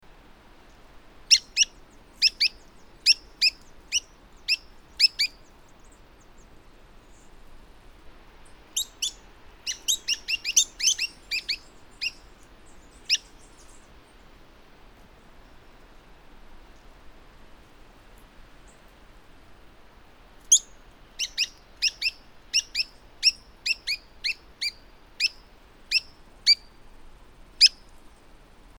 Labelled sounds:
Creamy-crested Spinetail (Cranioleuca albicapilla)
- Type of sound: call
- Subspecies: albigula
- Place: Soraypampa, Cuzco, Peru
- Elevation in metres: 3900
- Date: 2011-03-22 12:15
- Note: natural vocalizations from a pair of birds